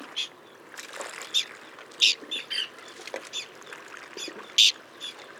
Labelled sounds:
Roseate Tern (Sterna dougallii)
- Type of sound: flight call
- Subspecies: bangsi
- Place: Near Crooked Island, northeastern waters, Hong Kong, China
- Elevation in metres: 0
- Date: 2021-08-24 07:00